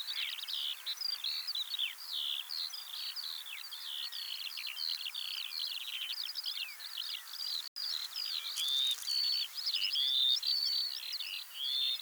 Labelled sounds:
Eurasian Skylark (Alauda arvensis)
- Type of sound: song